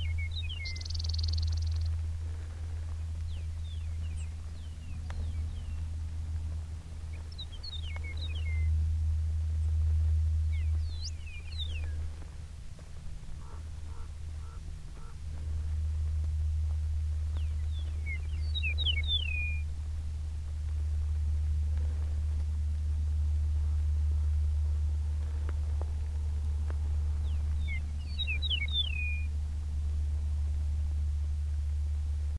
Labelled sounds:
Eastern Meadowlark (Sturnella magna)